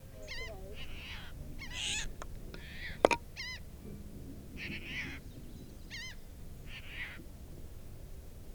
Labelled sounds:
Caspian Tern (Hydroprogne caspia)
- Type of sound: call, flight call
- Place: Paredones, Ahome, Sinaloa, Mexico
- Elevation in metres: 0
- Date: 2020-06-15 08:00